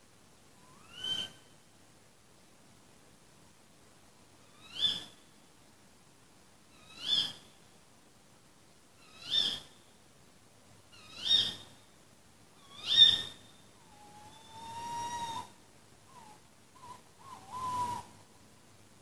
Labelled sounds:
Tawny Owl (Strix aluco)
- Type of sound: call, song
- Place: Massena (near Villeneuve-d'Ascq), Nord, Hauts-de-France, France
- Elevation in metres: 30
- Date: 2021-10-31 03:42